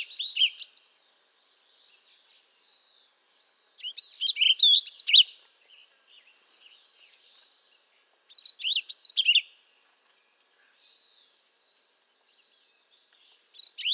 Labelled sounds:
Warbling Vireo (Vireo gilvus)
- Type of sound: song